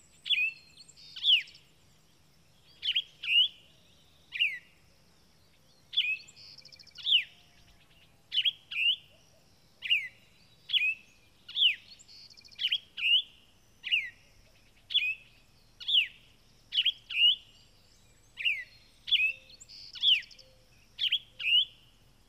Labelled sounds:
Grey Vireo (Vireo vicinior)
- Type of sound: song